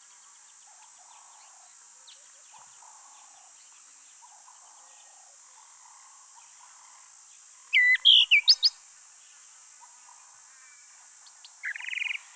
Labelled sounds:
Groundscraper Thrush (Turdus litsitsirupa)